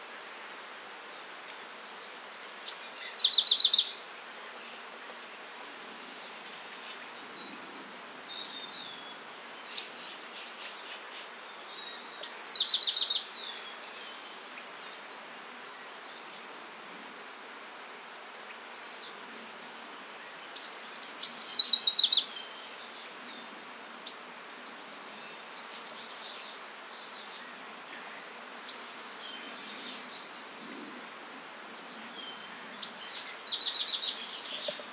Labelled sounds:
Lucy's Warbler (Leiothlypis luciae)
- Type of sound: song
- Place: Cherry Creek, Gila County, Arizona, United States
- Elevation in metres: 800
- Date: 2015-05-01 10:30
- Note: High pass filter ran and amplified. Singing from the top of a Platanus wrightii